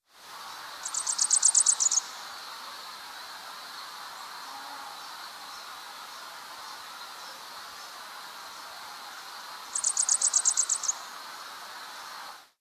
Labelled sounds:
Rusty Flowerpiercer (Diglossa sittoides)
- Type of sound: song
- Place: San Marcos area, Cajamarca, Peru
- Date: 2008-01-10 09:50
- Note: ID certainty 80%. (Archiv. tape 528 side A track 103 seq. A)